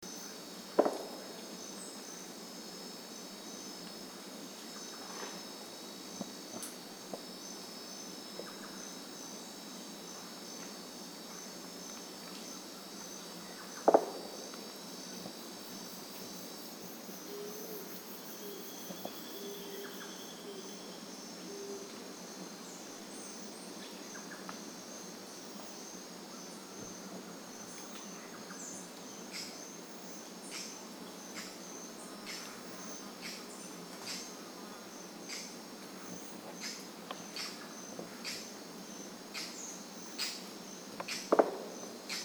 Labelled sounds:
Robust Woodpecker (Campephilus robustus)
- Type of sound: drumming
- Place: Taquara - Belmonte, Bahia, Brazil
- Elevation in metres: 220
- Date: 2018-04-06 07:00
- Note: FCF2441 - Fonoteca Casa da Floresta